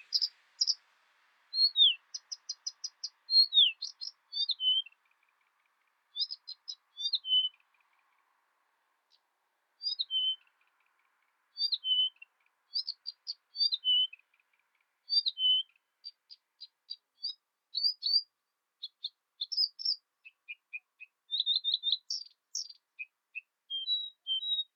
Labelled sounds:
Blyth's Reed Warbler (Acrocephalus dumetorum)
- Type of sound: song